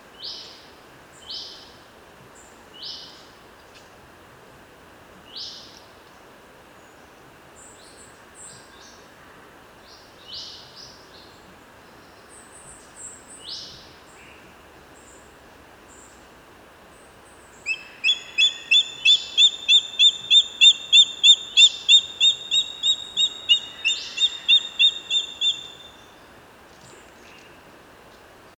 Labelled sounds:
Grey Goshawk (Accipiter novaehollandiae)
- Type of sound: call